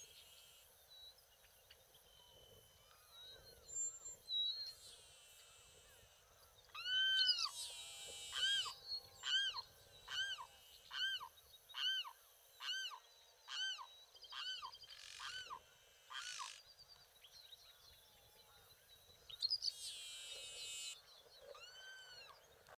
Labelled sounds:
Limpkin (Aramus guarauna)
- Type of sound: call